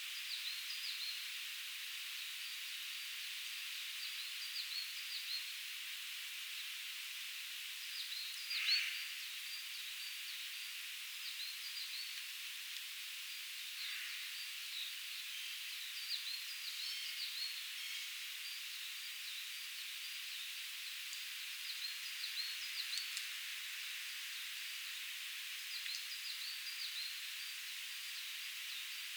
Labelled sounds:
Coal Tit (Periparus ater)
- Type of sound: song